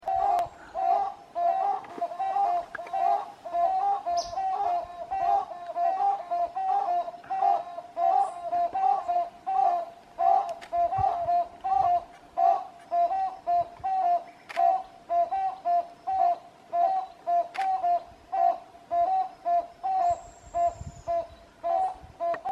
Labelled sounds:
Toucan Barbet (Semnornis ramphastinus)
- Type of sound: duet
- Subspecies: ramphastinus
- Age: adult
- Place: Amagusa Reserve Pichincha, Ecuador
- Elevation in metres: 1300
- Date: 2017-12-01 13:45